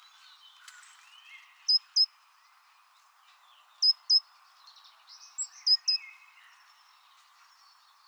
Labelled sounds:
Great Tit (Parus major)
- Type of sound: call
- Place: les Douets (near Feuguerolles-Bully), Calvados, Normandy, France
- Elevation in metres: 40
- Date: 2024-03-06 17:41